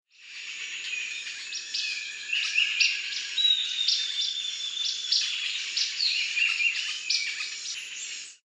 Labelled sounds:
Yellow-bellied Tyrannulet (Ornithion semiflavum)
- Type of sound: song
- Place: Esquinas lodge, Piedras Blancas NP, Puntarenas, Costa Rica
- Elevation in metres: 100
- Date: 2010-03-20 10:25
- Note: (Background: Black-striped Woodcreeper, Buff-throated Foliagegleaner)